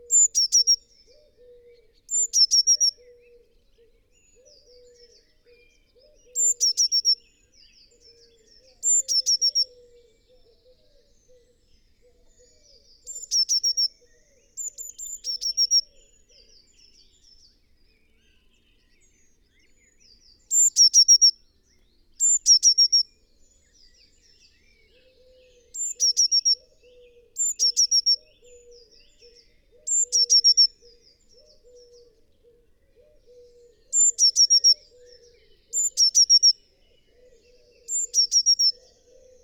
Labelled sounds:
Eurasian Blue Tit (Cyanistes caeruleus)
- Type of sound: song